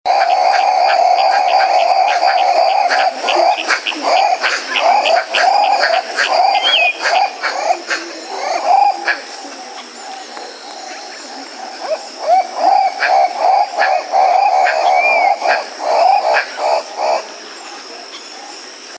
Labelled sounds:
Guinea Turaco (Tauraco persa)
- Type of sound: song
- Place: Obudu Cattle Ranch Nature Reserve, Cross River., Nigeria
- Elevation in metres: 1600
- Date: 2015-04-11 08:00